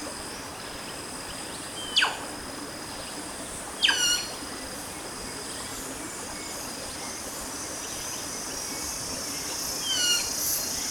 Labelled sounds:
Plush-crested Jay (Cyanocorax chrysops)